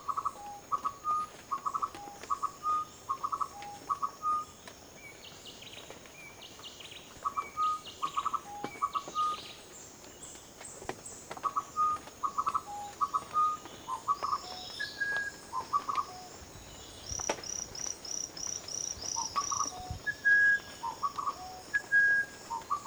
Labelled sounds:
Song Wren (Cyphorhinus phaeocephalus)
- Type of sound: song